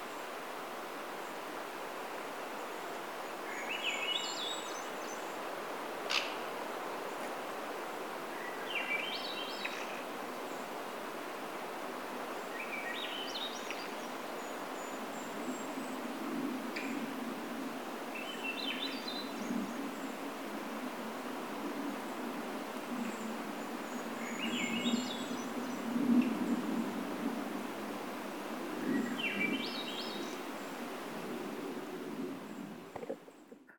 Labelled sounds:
Swainson's Thrush (Catharus ustulatus)
- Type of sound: song